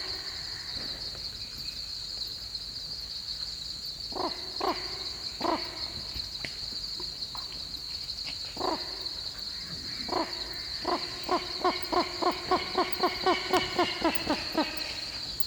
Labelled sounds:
Raja Shelduck (Radjah radjah)
- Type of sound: call